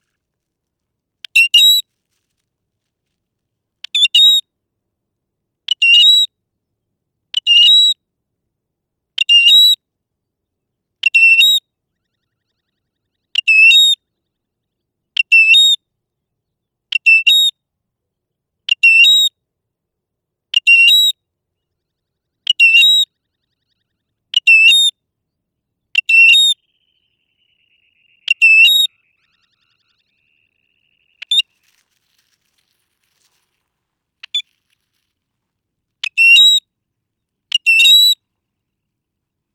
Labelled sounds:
American Golden Plover (Pluvialis dominica)
- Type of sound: call